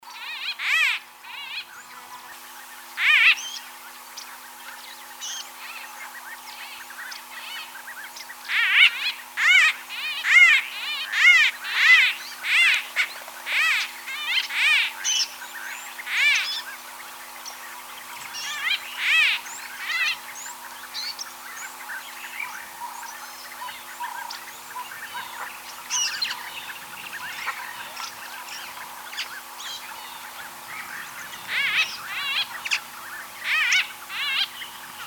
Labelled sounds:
White-fronted Bee-eater (Merops bullockoides)
- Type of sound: call
- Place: Rd to Lake Bogoria, Baringo County, Kenya
- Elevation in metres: 1200
- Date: 2018-11-19 08:06